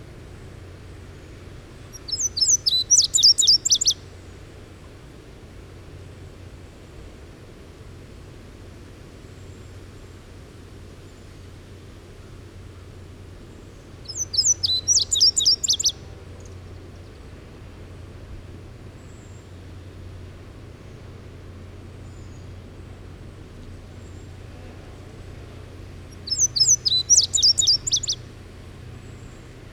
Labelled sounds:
Indigo Bunting (Passerina cyanea)
- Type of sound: song